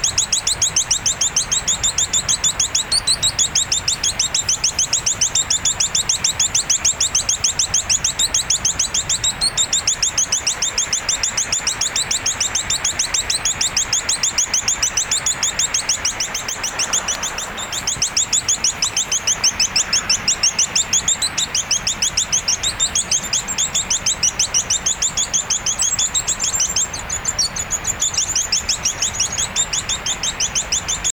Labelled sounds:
Thorn-tailed Rayadito (Aphrastura spinicauda)